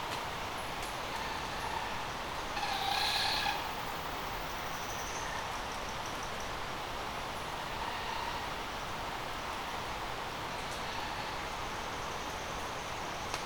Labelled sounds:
African Broadbill (Smithornis capensis)